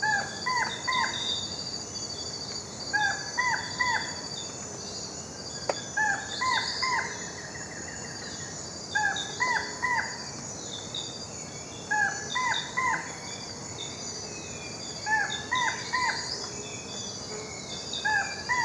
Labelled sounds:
Lined Forest Falcon (Micrastur gilvicollis)
- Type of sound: song